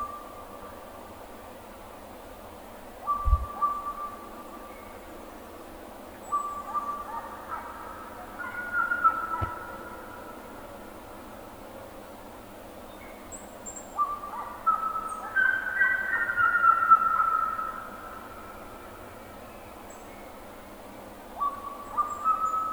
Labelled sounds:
Red-legged Seriema (Cariama cristata)
- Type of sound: call, song
- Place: Araraquara, São Paulo, Brazil
- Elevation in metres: 600
- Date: 2012-06-19 07:00
- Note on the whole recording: FNJV 29529 - Casa da Floresta